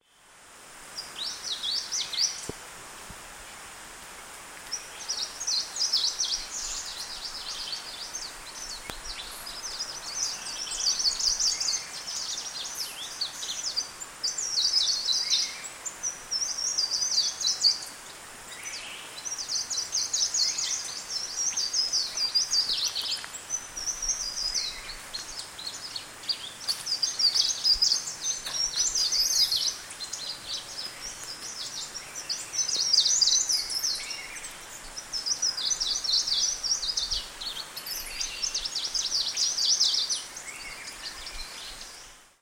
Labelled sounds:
Claudia's Leaf Warbler (Phylloscopus claudiae)
- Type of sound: song
- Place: Khao Yai National Park, Nakhon Ratchasima, Thailand
- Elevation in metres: 750
- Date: 2014-03-10 11:00
- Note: These birds don't start singing at Khao Yai until March. There were several of them in a tree doing their characteristic wing 'flicking'!